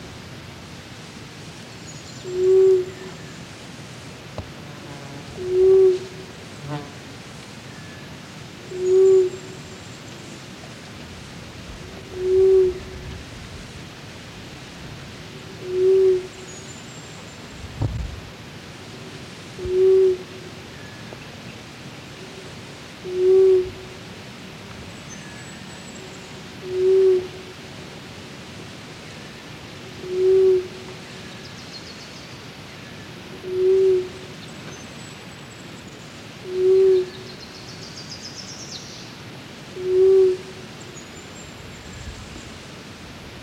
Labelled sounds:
White-throated Quail-Dove (Zentrygon frenata)
- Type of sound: song